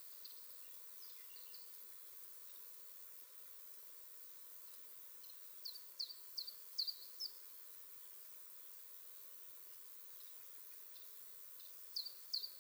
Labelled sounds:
Common Chiffchaff (Phylloscopus collybita)